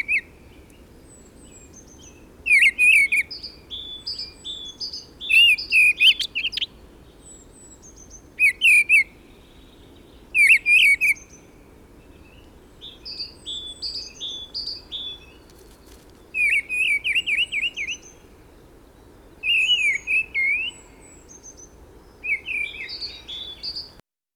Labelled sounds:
Mistle Thrush (Turdus viscivorus)
- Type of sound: song